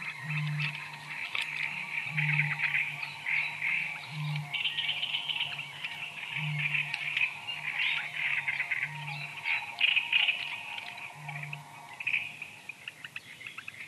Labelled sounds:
Great Reed Warbler (Acrocephalus arundinaceus)
- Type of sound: song